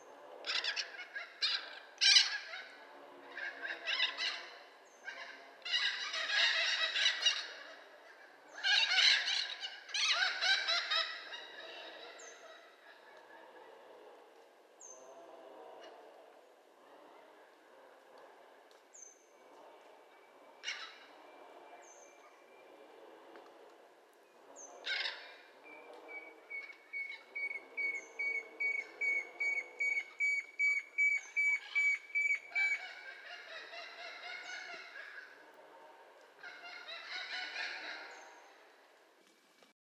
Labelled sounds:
Thick-billed Parrot (Rhynchopsitta pachyrhyncha)
- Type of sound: call